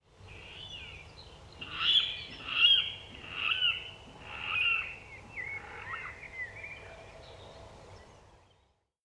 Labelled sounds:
Water Rail (Rallus aquaticus)
- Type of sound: song
- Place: Skärjavan, Rönnholm, Nordmaling Municipality, Västerbottens län, Sweden
- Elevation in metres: 10
- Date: 2020-05-04 22:30